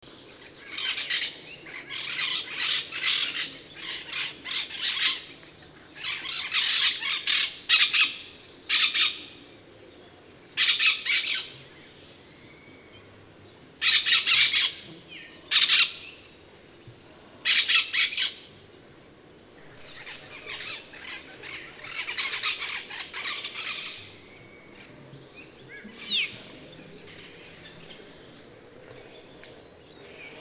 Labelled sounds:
Brown-throated Parakeet (Eupsittula pertinax)
- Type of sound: call
- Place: Henri Pittier National Park, Mario Briceno Iragorry, Aragua, Venezuela
- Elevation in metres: 1200
- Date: 2009-02-11 08:30